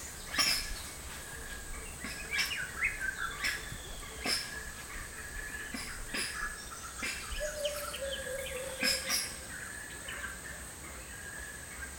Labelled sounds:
Crested Guineafowl (Guttera pucherani)
- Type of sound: song